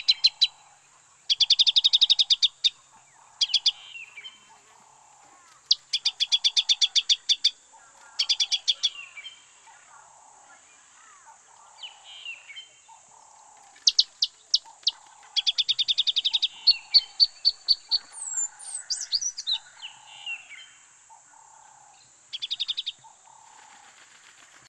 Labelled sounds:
Marico Sunbird (Cinnyris mariquensis)
- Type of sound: call